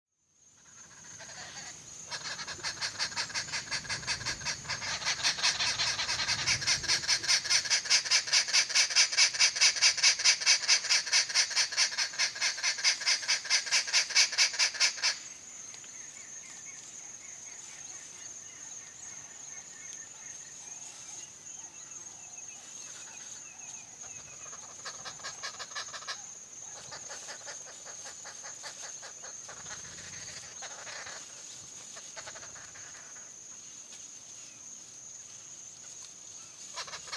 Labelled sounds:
Arrow-marked Babbler (Turdoides jardineii)
- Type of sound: call
- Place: Manyeleti Game Reserve, South Africa
- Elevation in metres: 360
- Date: 2023-08-30 17:00